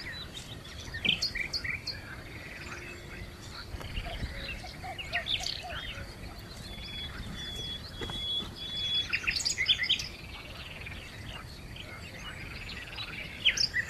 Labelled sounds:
Common Nightingale (Luscinia megarhynchos)
- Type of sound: song